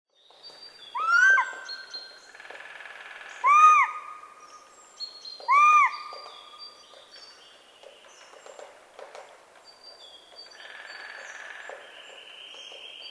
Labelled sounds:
Northern Goshawk (Accipiter gentilis)
- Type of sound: begging call
- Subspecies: gentilis
- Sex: female
- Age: adult
- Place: Gmina Leszno (near Leszno), Powiat warszawski zachodni, mazowieckie, Poland
- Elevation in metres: 90
- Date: 2021-03-24 12:00